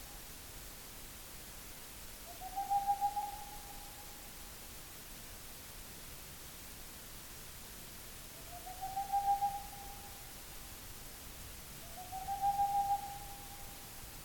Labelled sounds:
Boreal Owl (Aegolius funereus)
- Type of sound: song